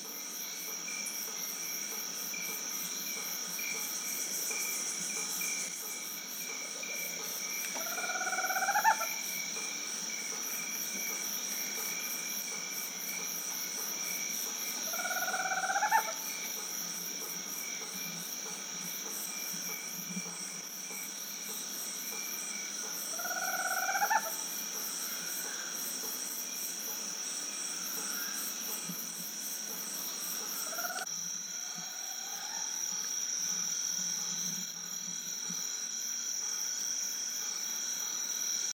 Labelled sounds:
Tropical Screech Owl (Megascops choliba)
- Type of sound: song